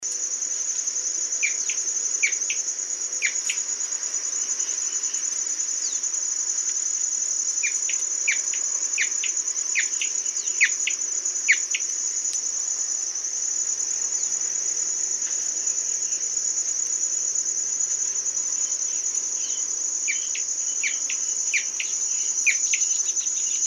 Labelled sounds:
Marsh Antwren (Formicivora acutirostris)
- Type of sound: song
- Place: 10km east of Moji das Cruzes, SP, Brazil
- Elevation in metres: 750
- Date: 2007-08-18 15:10
- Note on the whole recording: Flat, shallow valley bottom with dense bulrushes (cattails). Natural song of male. This population is being described as a new species within the genus Formicivora. The paper will also propose that Stymphalornis acutirostris be transferred to Formicivora